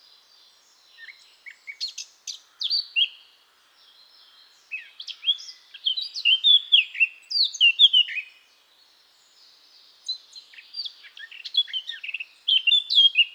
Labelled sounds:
Eurasian Blackcap (Sylvia atricapilla)
- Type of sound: song